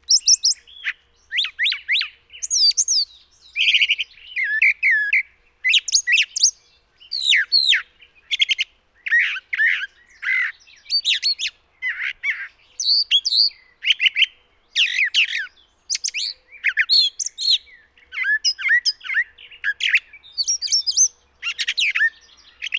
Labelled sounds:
Brown Thrasher (Toxostoma rufum)
- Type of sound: song